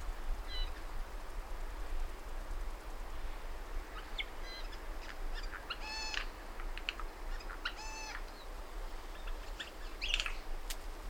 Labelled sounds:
Eurasian Jay (Garrulus glandarius)